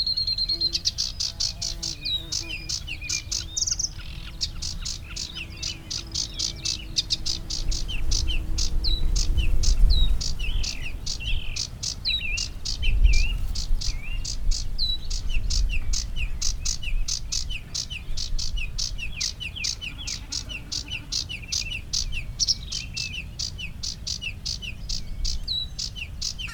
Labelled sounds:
Sedge Warbler (Acrocephalus schoenobaenus)
- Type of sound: song